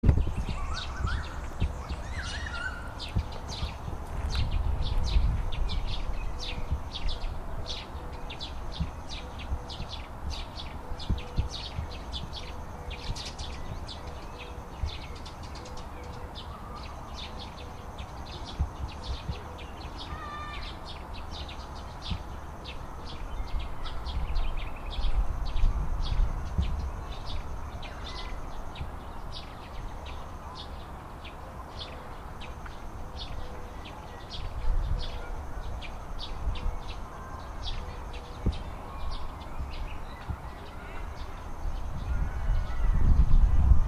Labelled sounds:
Eurasian Tree Sparrow (Passer montanus)
- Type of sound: call
- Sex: female, male
- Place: parque del alamillo, sevilla, andalucía, Spain
- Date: 2014-04-18
- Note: Breeding colony on a group of trees. Great urban park with natural vegetation and a great lake. Una pequeña colonia en un grupo de árboles. Gran parque periurbano con vegetación autóptona y un gran lago